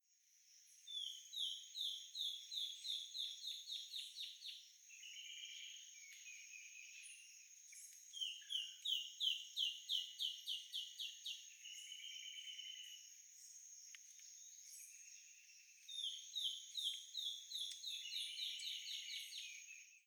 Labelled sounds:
Bare-crowned Antbird (Gymnocichla nudiceps)
- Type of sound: song
- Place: Reserva Río Claro, Colombia
- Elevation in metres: 320
- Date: 2018-09-09 06:40